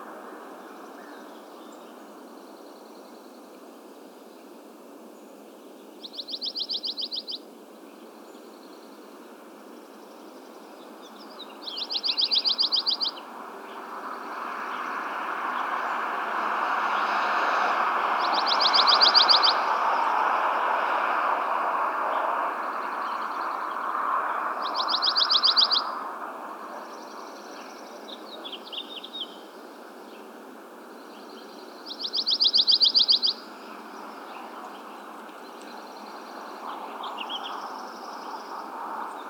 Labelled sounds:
Dark-eyed Junco (Junco hyemalis)
- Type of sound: song